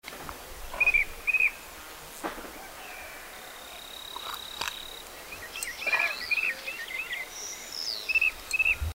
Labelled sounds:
Olive Bee-eater (Merops superciliosus)
- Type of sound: song
- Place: Isalo National Park, Isalo, Madagascar
- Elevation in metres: 800
- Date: 2013-11-09 05:30